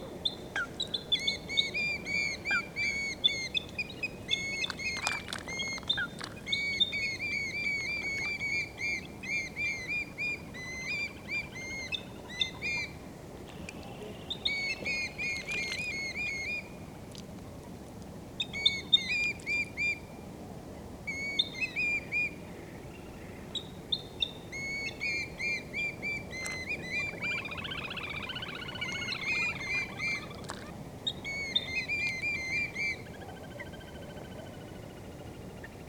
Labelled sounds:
Little Grebe (Tachybaptus ruficollis)
- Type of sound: Nocturnal calls
- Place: Arrondissement de Montbard (near Époisses), Côte-d'Or, Bourgogne-Franche-Comté, France
- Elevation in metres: 240
- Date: 2022-03-20 01:25